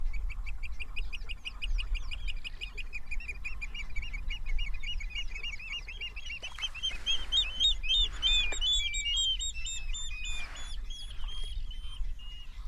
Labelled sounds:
Water Thick-knee (Burhinus vermiculatus)
- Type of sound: song
- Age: adult
- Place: Wild Fig Farm, Wild Fig Country Estate, South Africa
- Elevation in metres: 900
- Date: 2018-12-31 10:30